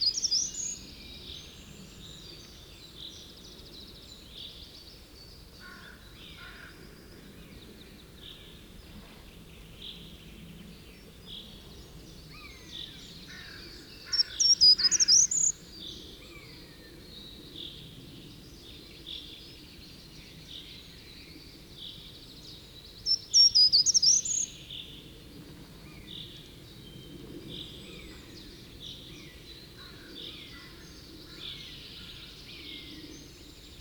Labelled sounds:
Short-toed Treecreeper (Certhia brachydactyla)
- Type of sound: song